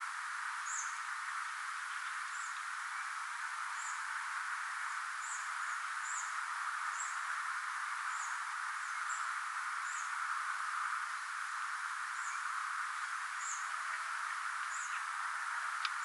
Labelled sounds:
Hawfinch (Coccothraustes coccothraustes)
- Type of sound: call
- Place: Siebentischwald, Augsburg, Bavarian Swabia, Bavaria, Germany
- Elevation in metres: 500
- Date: 2014-10-18 08:30